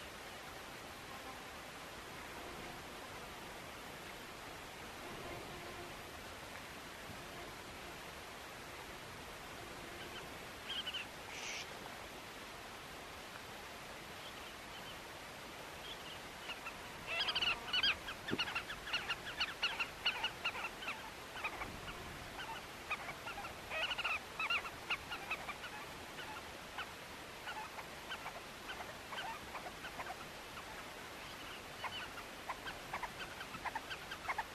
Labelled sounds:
Collared Pratincole (Glareola pratincola)